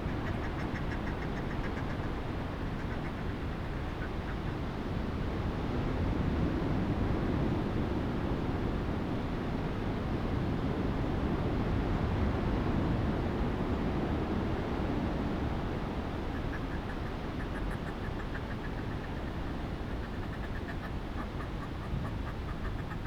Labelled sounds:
Northern Fulmar (Fulmarus glacialis)
- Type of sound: call